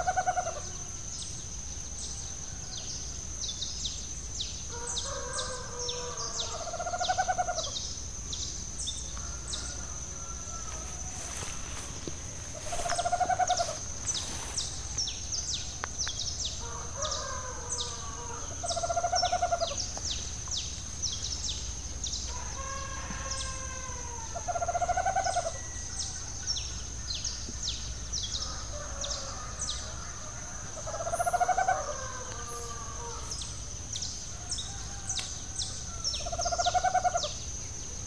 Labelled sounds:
Tropical Screech Owl (Megascops choliba)
- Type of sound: song